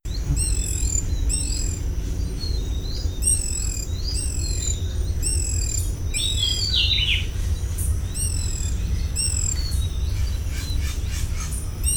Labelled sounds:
Violet-bellied Hummingbird (Chlorestes julie)
- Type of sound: song
- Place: Old Gamboa Road, Panama Province, Panama
- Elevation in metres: 90
- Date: 2017-11-14 06:08
- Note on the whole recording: Hummer was singing while perched about 4 m above me. Recording was noise-reduced and normalized to -3 dB